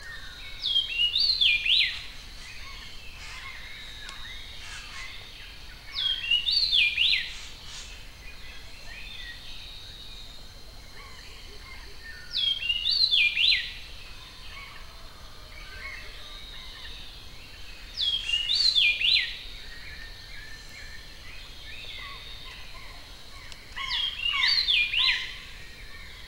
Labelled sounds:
Spot-breasted Wren (Pheugopedius maculipectus)
- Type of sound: song
- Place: La Jungla, Los Tuxtlas, Vera Cruz, Mexico
- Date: 2003-04-06 06:30